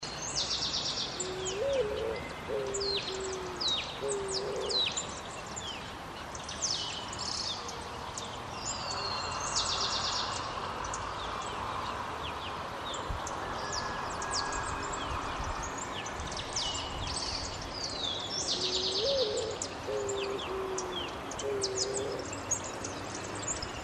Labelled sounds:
Eared Dove (Zenaida auriculata)
- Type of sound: song
- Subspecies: hypoleuca
- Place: Parque Universitario (PUEAR), Universidad Nacional de Loja, Loja, Ecuador
- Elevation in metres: 2270
- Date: 2012-05-12 10:00